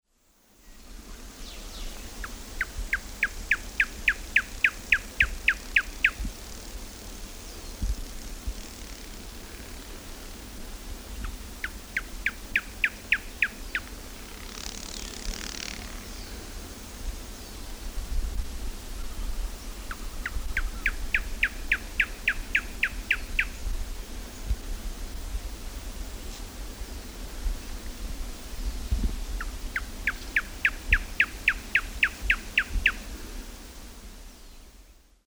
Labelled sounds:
Elegant Crescentchest (Melanopareia elegans)
- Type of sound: song
- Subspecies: elegans
- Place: Guayas: Colinas de Engunga, Ecuador
- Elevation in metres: 50